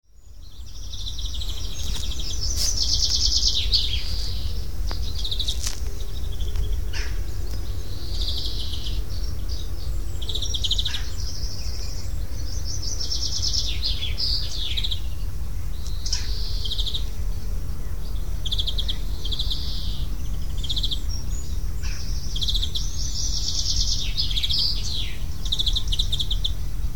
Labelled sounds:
Common Chaffinch (Fringilla coelebs)
- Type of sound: song
- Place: Bembridge, Isle of Wight, England, United Kingdom
- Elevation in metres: 0
- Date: 2013-07-07 07:11